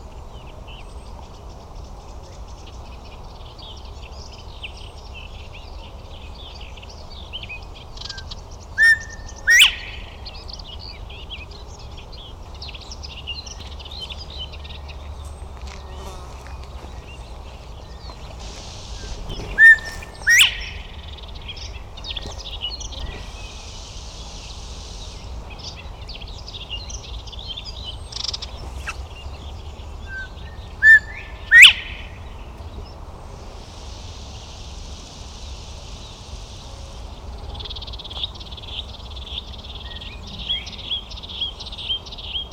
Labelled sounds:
Northern Bobwhite (Colinus virginianus)
- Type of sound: song